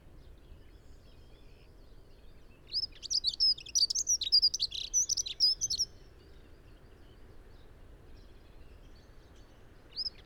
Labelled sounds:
Dunnock (Prunella modularis)
- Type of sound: song
- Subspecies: modularis
- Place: Ryedale District, (near West Lutton), North Yorkshire, England, United Kingdom
- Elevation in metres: 90
- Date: 2019-03-22 06:55